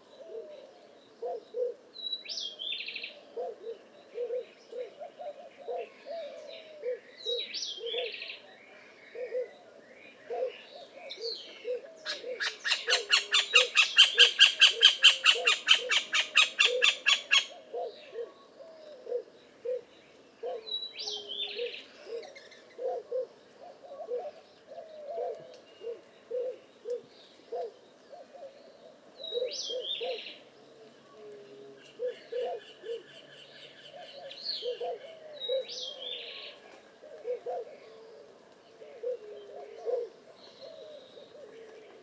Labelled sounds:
Russet-crowned Motmot (Momotus mexicanus)